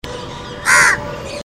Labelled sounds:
House Crow (Corvus splendens)
- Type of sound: call
- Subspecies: splendens
- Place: Shapura House, Bani Park, Jaipur, Rajastan, India
- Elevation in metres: 200
- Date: 2011-03-08